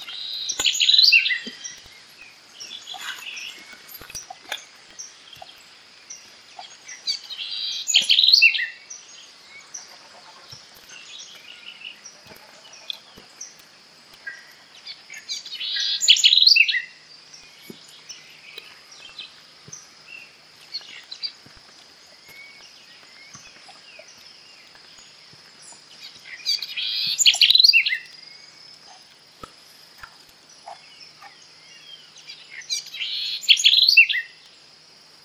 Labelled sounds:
House Wren (Troglodytes aedon)
- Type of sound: song